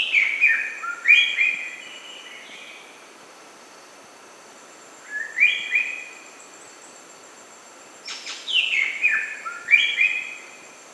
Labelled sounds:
Balicassiao (Dicrurus balicassius)
- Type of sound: song